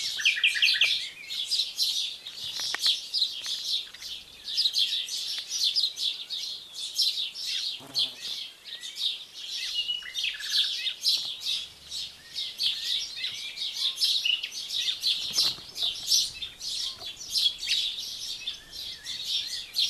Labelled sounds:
House Sparrow (Passer domesticus)